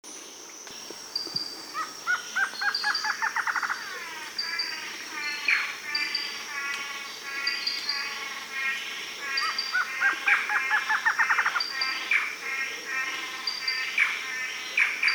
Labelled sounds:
Blue-backed Manakin (Chiroxiphia pareola)
- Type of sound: vocalizations while displaying
- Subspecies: pareola
- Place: Mata do Crasto, Município de Santa Luzia do Itanhy, Sergipe, Brazil
- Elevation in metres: 0
- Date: 2001-11-10 05:40
- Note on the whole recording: lowland humid forest